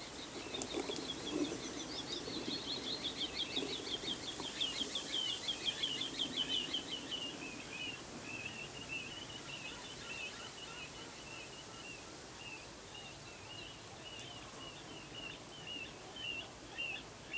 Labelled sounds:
Little Ringed Plover (Charadrius dubius)